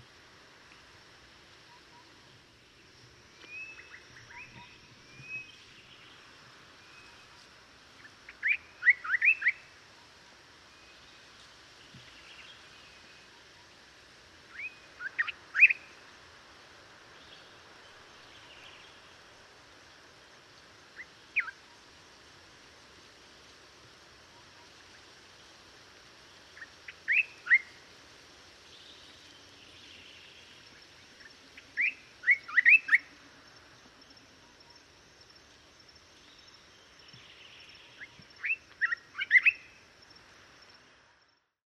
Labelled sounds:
Dark-capped Bulbul (Pycnonotus tricolor)